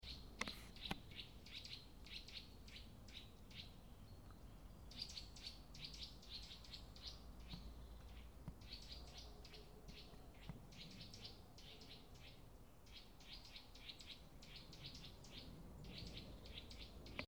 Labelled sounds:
Eurasian Nuthatch (Sitta europaea)
- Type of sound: alarm call, call
- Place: Arrondissement de Toul (near Vannes-le-Châtel), Meurthe-et-Moselle, Grand Est, France
- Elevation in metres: 280
- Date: 2021-09-27 17:00